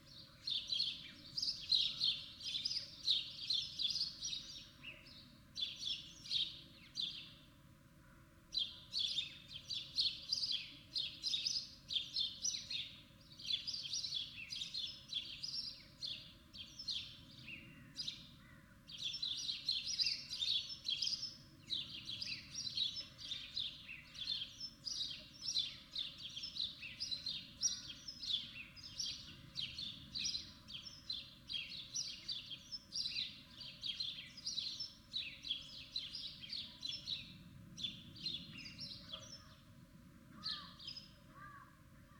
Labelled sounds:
House Sparrow (Passer domesticus)